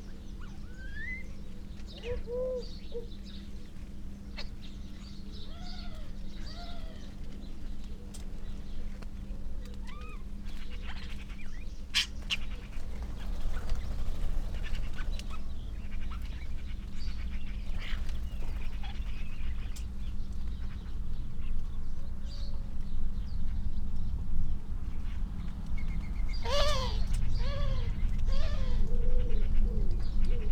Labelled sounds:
Common Starling (Sturnus vulgaris)